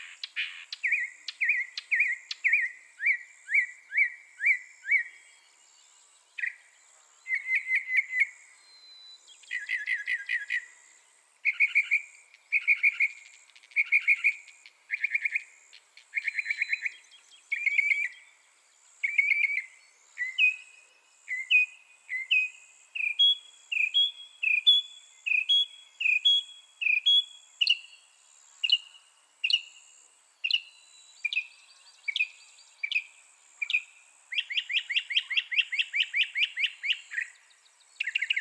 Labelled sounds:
Northern Mockingbird (Mimus polyglottos)
- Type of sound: song